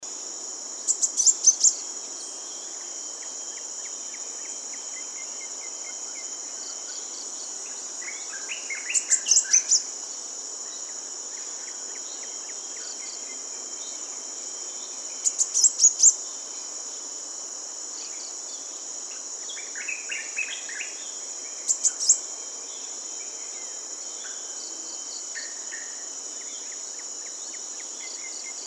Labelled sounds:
Crimson Sunbird (Aethopyga siparaja)
- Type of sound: song
- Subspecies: siparaja
- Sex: male
- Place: Semenggoh forest reserve, Sarawak, Malaysia
- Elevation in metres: 40
- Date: 2014-02-14 07:43
- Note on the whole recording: Probably the same bird as XC189631, XC189632, XC189633